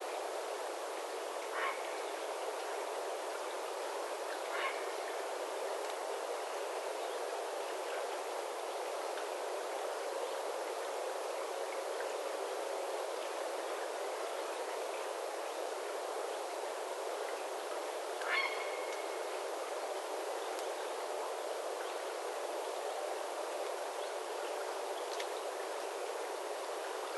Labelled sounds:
Grey Heron (Ardea cinerea)
- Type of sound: call, flight call
- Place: Siebentischwald, Augsburg, Bavarian Swabia, Bavaria, Germany
- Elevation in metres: 500
- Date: 2014-08-28 07:30